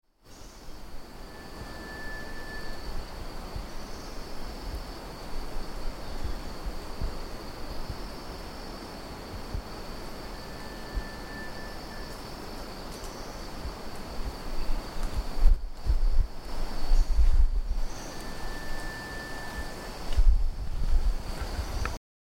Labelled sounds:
Rail-babbler (Eupetes macrocerus)
- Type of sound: call
- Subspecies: borneensis
- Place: Melungung, Crocker Range NP, Tambunan, Tambunan, Sabah, Malaysia
- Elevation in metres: 1130
- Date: 2013-09-15 17:00
- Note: Heard (not seen) in primary rain forest on hillside, c.16:30pm, mid-September. (a similar call was also heard in area at c.8am next day). Frequency 1.75 kHz. Length 1.5-1.8 secs, interval 5.8-7.5 secs (n. of calls=3, intervals 2). No modulation. Loudness increases and decreases smoothly at start and end of call, providing similar sonogram to Rail-Babbler. However, pitch is slightly higher than any calls of Rail-Babbler on Xeno-canto (1.6-1.7kHz). This may be a distinctive feature of Eupetes macrocerus borneensis (endemic subspecies) of which there are no calls currently on Xeno-canto. No callback was used. I investigated call by comparing it to various pitta species and Rail-babbler. I initially suspected it to be Blue-collared Pitta P. arquata. However, all calls of P. arquata are audibly and consistently lower, around 1.4kHz (never over 1.5kHz), and slightly longer in duration (2.0-2.2 secs.) Black-crowned Pitta ruled out due to altitude and much shorter duration of call. It's clearly closest to a recording from Sumatra of Rail-Babbler on Xeno-canto (XC90907), which is 1.7kHz with similar length and interval. Another recordist agreed on the ID and further research backed up the ID, so I've included it as E. m. borneensis. Please note that the bird was not seen and the ID is not 100% certain, albeit very likely. Other comments are most welcome